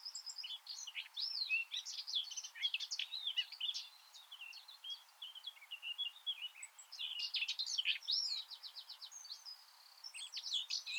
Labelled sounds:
Common Whitethroat (Curruca communis)
- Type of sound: song